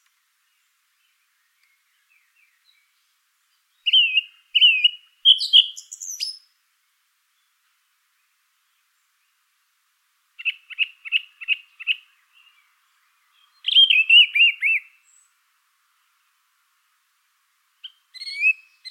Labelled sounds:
Song Thrush (Turdus philomelos)
- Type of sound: song